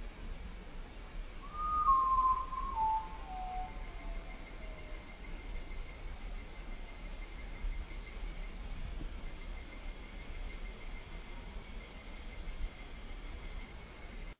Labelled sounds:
Common Potoo (Nyctibius griseus)